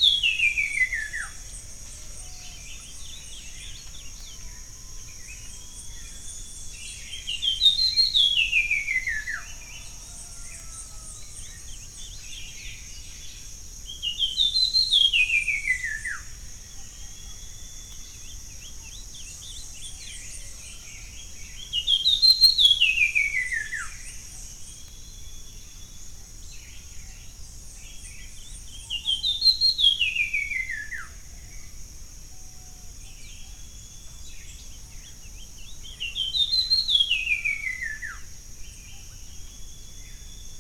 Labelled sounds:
Sumichrast's Wren (Hylorchilus sumichrasti)
- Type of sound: song